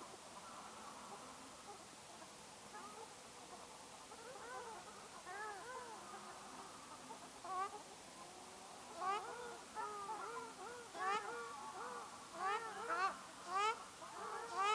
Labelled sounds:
Ruddy Shelduck (Tadorna ferruginea)
- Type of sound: call